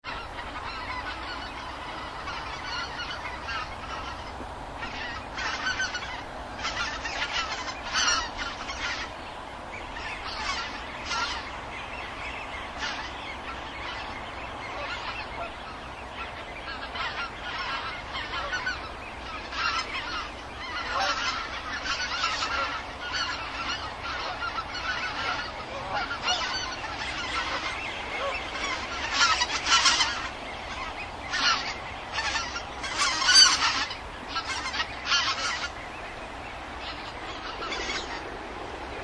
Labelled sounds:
Greater White-fronted Goose (Anser albifrons)
- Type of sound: call
- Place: Maber Flats, Central Saanich, Vancouver Island, B.C., Canada
- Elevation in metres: 60
- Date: 2011-12-29 14:00